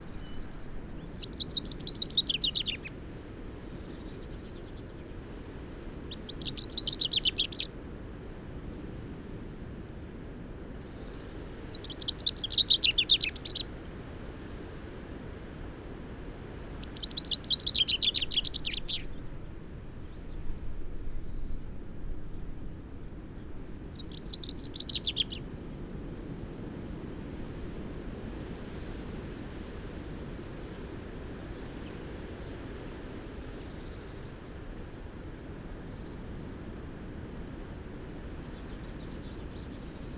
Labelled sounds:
Common Chaffinch (Fringilla coelebs)
- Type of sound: song
- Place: Ryedale District (near Helperthorpe), North Yorkshire, England, United Kingdom
- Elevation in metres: 80
- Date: 2014-02-22 08:27